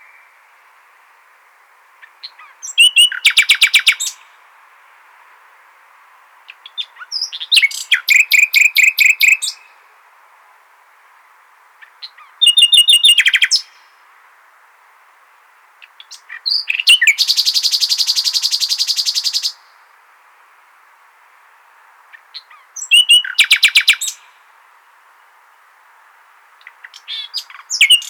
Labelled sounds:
Common Nightingale (Luscinia megarhynchos)
- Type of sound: song